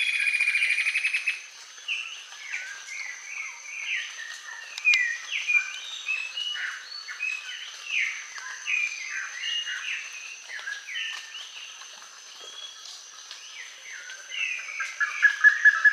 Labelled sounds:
Straight-billed Woodcreeper (Dendroplex picus)